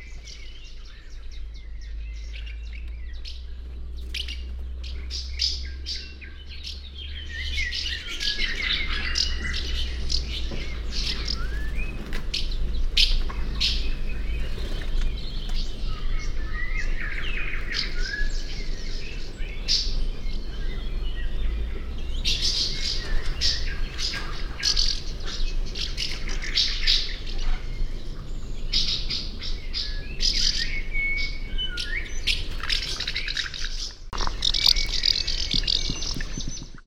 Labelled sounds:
Common House Martin (Delichon urbicum)
- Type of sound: call